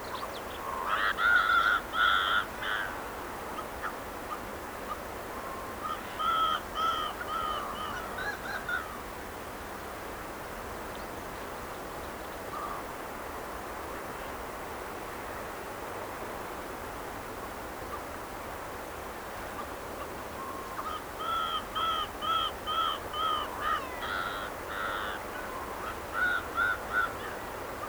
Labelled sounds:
Slender-billed Gull (Chroicocephalus genei)